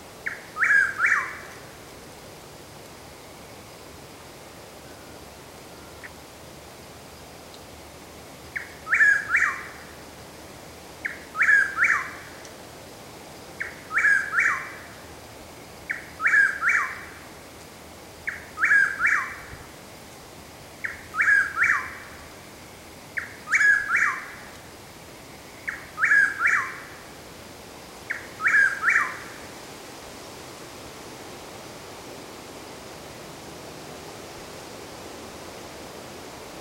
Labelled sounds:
Chuck-will's-widow (Antrostomus carolinensis)
- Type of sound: song